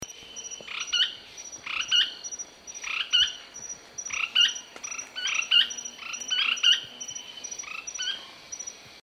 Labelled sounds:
Chestnut-throated Spinetail (Synallaxis cherriei)
- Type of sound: song
- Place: Parauapebas, State of Pará, Brazil
- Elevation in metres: 200
- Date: 2019-09-23 07:30